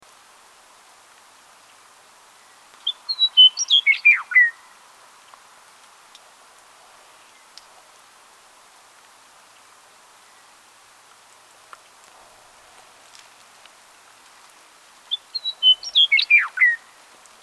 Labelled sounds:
Western Meadowlark (Sturnella neglecta)
- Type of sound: song
- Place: Bent Co. Rd. HH east of Co. Rd. 13, Bent Co, Colorado, United States
- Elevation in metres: 1200
- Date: 2015-04-18 13:51